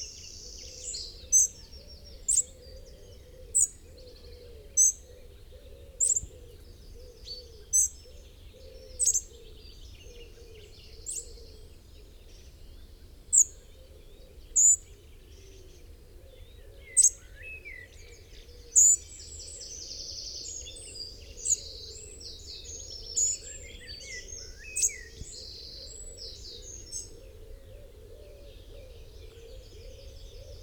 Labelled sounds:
Spotted Flycatcher (Muscicapa striata)